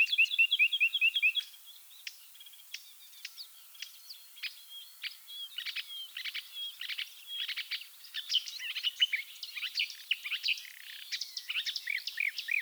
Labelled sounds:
Marsh Warbler (Acrocephalus palustris)